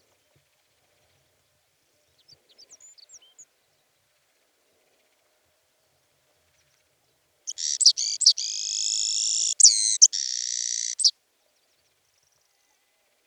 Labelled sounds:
Pechora Pipit (Anthus gustavi)
- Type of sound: song